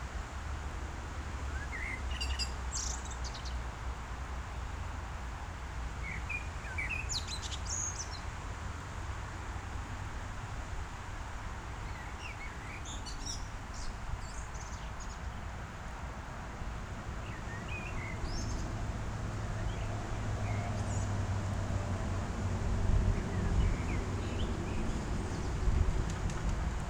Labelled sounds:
Common Blackbird (Turdus merula)
- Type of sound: song